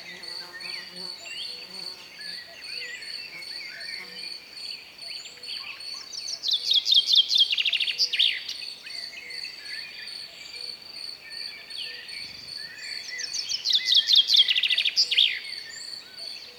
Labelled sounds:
Common Chaffinch (Fringilla coelebs)
- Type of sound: song